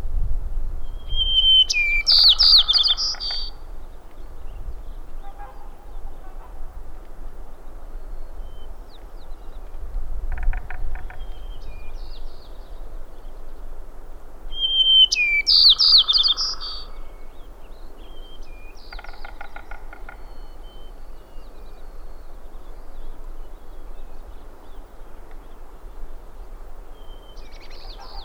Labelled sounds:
White-crowned Sparrow (Zonotrichia leucophrys)
- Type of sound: song